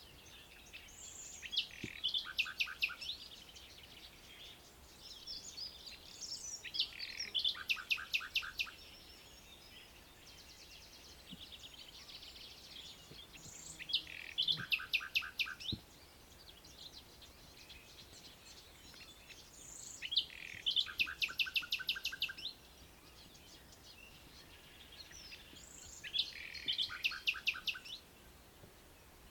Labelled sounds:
Common Nightingale (Luscinia megarhynchos)
- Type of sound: song